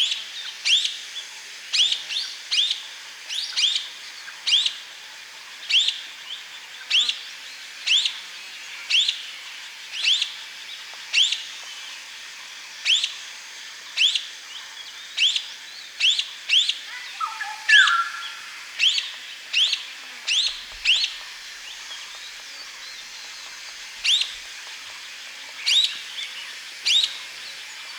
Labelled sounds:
Grey-headed Parakeet (Psittacula finschii)
- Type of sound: song